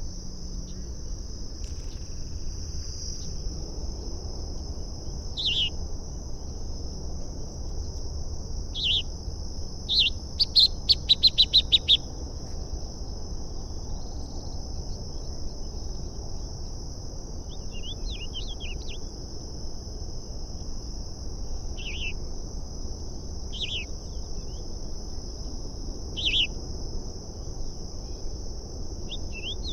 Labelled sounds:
Grey-crowned Yellowthroat (Geothlypis poliocephala)
- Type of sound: song